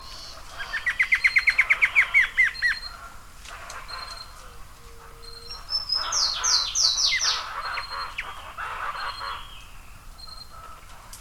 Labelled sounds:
Large-billed Antwren (Herpsilochmus longirostris)
- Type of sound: song
- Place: Pantanal, Pixaim area, Mato Grosso, Brazil
- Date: 2005-07-30 08:30
- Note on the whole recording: ID certainty 100%. (Archiv. tape 378 side A track 22 seq. A)